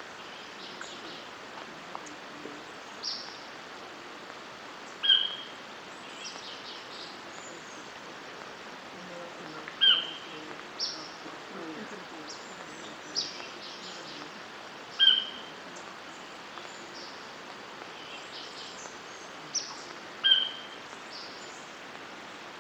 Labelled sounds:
Narino Tapaculo (Scytalopus vicinior)
- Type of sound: call